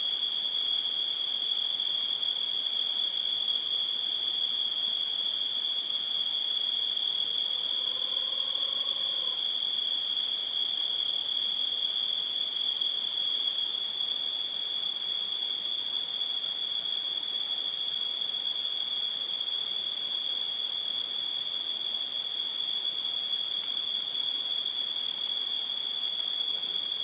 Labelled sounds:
West Peruvian Screech Owl (Megascops roboratus)
- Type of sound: song